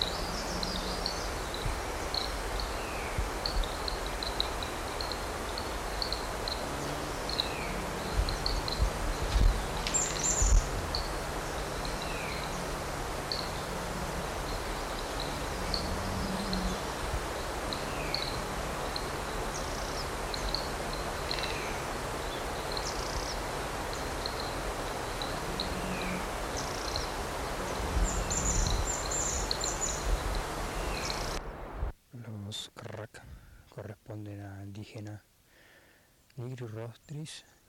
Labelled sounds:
Black-billed Mountain Toucan (Andigena nigrirostris)
- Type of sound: non vocal